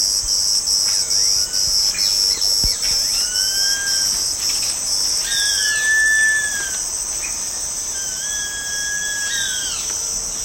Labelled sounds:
Long-billed Woodcreeper (Nasica longirostris)
- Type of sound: song
- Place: La Samaritana-Bajo Inchiyaco-Piamonte, Cauca, Colombia
- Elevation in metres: 260
- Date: 2018-07-07 14:35
- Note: Bosque secundario en borde de Río